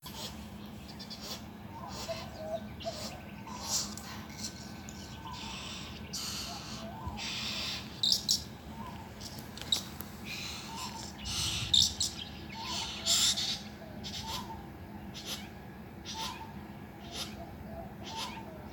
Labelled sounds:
Great Bowerbird (Chlamydera nuchalis)
- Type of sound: song
- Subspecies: nuchalis
- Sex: male
- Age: adult
- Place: Charles Darwin University, Darwin Municipality, Northern Territory, Australia
- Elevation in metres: 10
- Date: 2021-06-27 08:12
- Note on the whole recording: song given by male to female at bower site